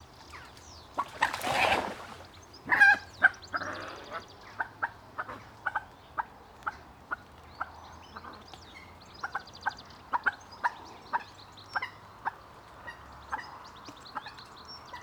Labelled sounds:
Common Moorhen (Gallinula chloropus)
- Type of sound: alarm call, alarm to stoat
- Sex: female, male
- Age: adult
- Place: Great Britain (near Hessay), York, England, United Kingdom
- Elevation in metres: 20
- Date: 2020-07-02 11:30